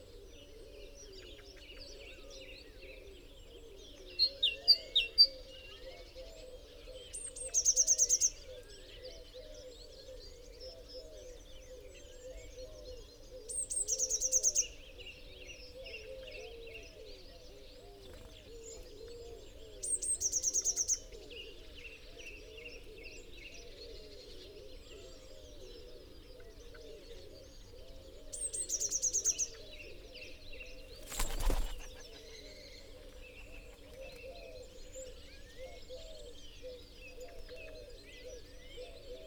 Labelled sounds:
Eurasian Blue Tit (Cyanistes caeruleus)